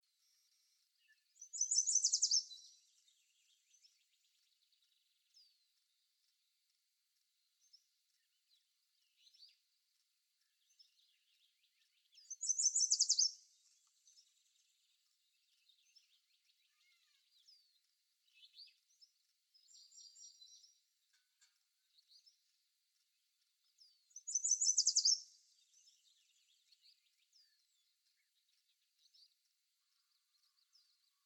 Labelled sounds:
American Yellow Warbler (Setophaga aestiva)
- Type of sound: song
- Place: Hill Higher State Forest, Harmony Township (near Panama), Chautauqua County, New York, United States
- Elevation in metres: 500
- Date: 2019-05-27 06:30
- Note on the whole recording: High Pass Filter Used and amplitude increased 3db